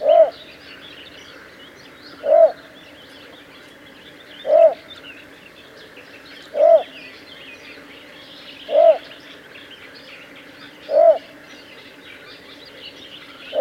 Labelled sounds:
Little Bittern (Ixobrychus minutus)
- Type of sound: song